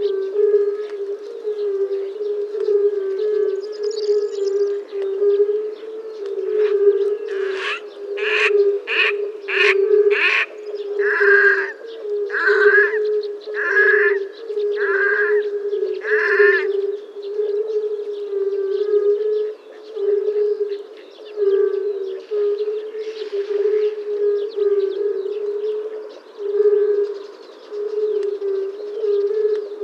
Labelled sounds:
Red-necked Grebe (Podiceps grisegena)
- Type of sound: song